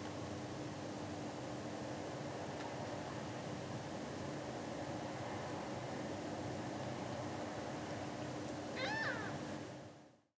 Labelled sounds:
Mediterranean Gull (Ichthyaetus melanocephalus)
- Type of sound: nocturnal flight call